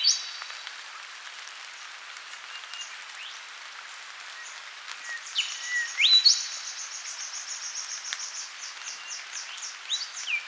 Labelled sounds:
Australian Golden Whistler (Pachycephala pectoralis)
- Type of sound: song